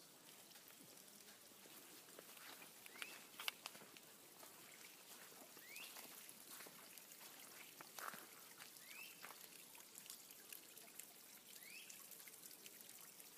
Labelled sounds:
Great Crested Flycatcher (Myiarchus crinitus)
- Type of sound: call